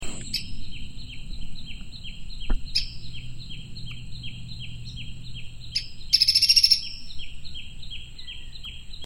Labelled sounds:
Grey-capped Pygmy Woodpecker (Yungipicus canicapillus)
- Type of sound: call, song
- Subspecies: aurantiiventris
- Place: Rainforest Discovery Centre, Sandakan, Sabah, Malaysia
- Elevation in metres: 50
- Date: 2016-01-28 12:30
- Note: noise reduction process has been done in Adobe Audition